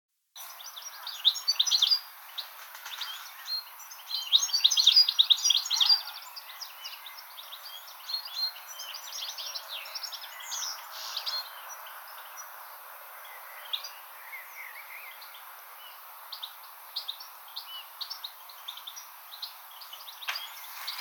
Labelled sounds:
European Goldfinch (Carduelis carduelis)
- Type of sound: song
- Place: Uden, Uden, Noord-Brabant, Netherlands
- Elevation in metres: 20
- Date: 2021-07-02 20:43